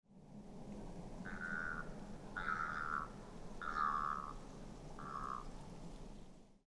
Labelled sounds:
Black-throated Loon (Gavia arctica)
- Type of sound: call, flight call
- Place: Akcja Siemianowka Bird Ringing Station (near Siemianowka), Podlaskie Voivodeship, Poland
- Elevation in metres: 150
- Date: 2020-10-18 23:00